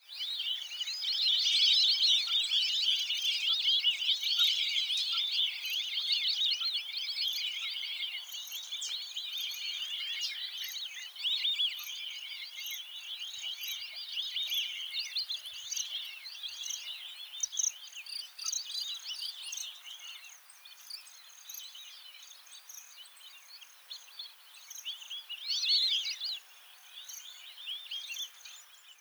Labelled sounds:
White-faced Whistling Duck (Dendrocygna viduata)
- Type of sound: call
- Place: Yenne-Tode, Rufisque, Dakar, Senegal
- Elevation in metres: 0
- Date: 2017-11-13 12:30